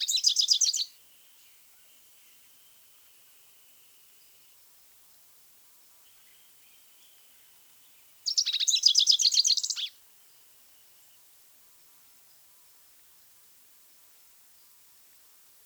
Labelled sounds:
Rufous-crowned Sparrow (Aimophila ruficeps)
- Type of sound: song